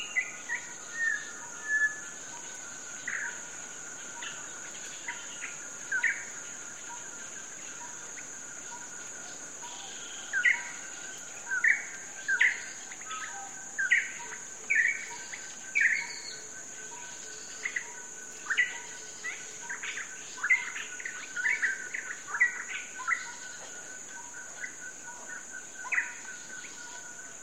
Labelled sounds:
Shining Drongo (Dicrurus atripennis)
- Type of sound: song